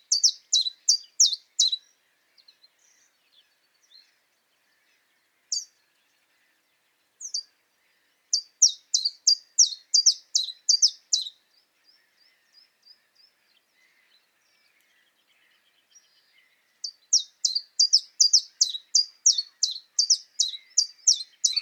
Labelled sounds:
Common Chiffchaff (Phylloscopus collybita)
- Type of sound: song